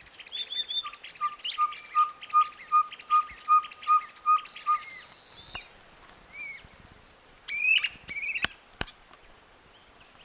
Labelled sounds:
Ferruginous Pygmy Owl (Glaucidium brasilianum)
- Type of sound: call